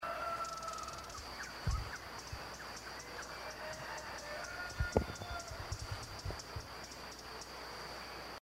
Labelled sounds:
Chestnut-bellied Hummingbird (Saucerottia castaneiventris)
- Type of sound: call
- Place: Soata (Reserva de Aves para Amazilia castaneiventris y Macroagelaius), Colombia
- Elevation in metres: 1900
- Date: 2010-02-04 08:00